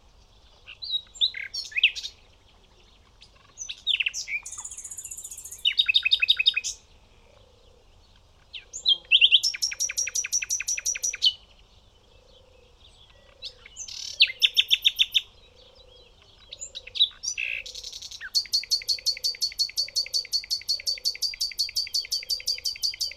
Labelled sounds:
Common Nightingale (Luscinia megarhynchos)
- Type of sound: song